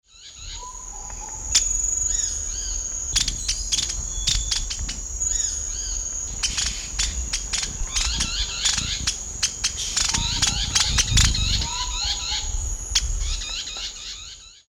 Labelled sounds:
Bronze-tailed Plumeleteer (Chalybura urochrysia)
- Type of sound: scold in flight
- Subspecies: urochrysia
- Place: Esmeraldas: San Miguel, Río Cayapas, Ecuador
- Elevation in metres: 70